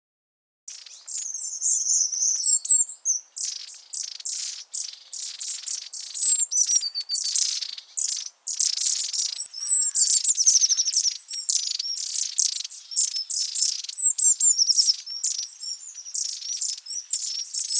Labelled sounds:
Long-tailed Tit (Aegithalos caudatus)
- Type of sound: call, flight call
- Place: Zellsee S, Weilheim-Schongau (near Wessobrunn), Oberbayern, Bayern, Germany
- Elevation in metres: 600
- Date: 2019-10-18 8:49
- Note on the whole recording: 11 birds come flying into a little bush, just before me. Suddenly they burst out into a deafening highpitched calling (Sirren), which sounds really extraordinary (in 00:51)